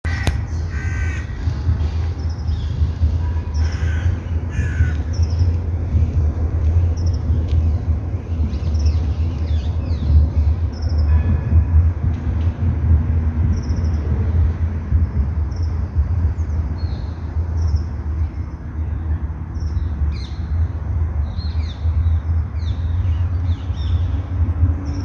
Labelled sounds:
Dunnock (Prunella modularis)
- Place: Arrondissement Brussel-Hoofdstad (near Schaarbeek), Brussel, Belgium
- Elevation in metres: 40
- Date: 2022-10-10 11:00